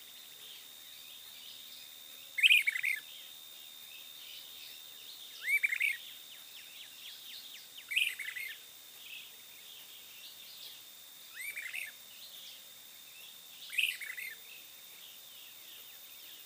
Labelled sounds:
Brown-crested Flycatcher (Myiarchus tyrannulus)
- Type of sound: dawn song